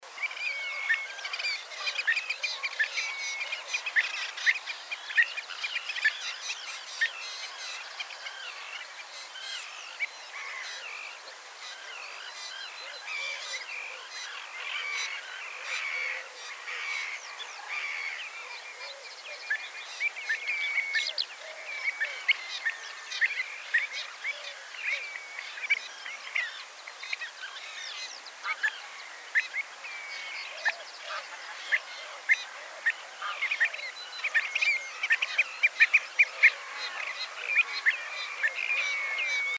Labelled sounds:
Pied Avocet (Recurvirostra avosetta)
- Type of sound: call
- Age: adult
- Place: East Bank, Cley NNT Reserve, North Norfolk District, Norfolk, England, United Kingdom
- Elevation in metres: 0
- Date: 2021-07-09 06:12
- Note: five individuals interacting